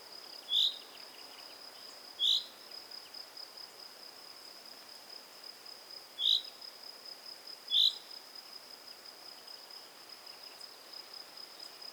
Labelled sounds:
Common Chaffinch (Fringilla coelebs)